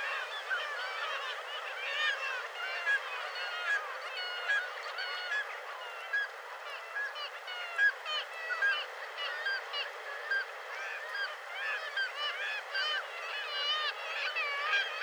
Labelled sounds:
Black-legged Kittiwake (Rissa tridactyla)
- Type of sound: call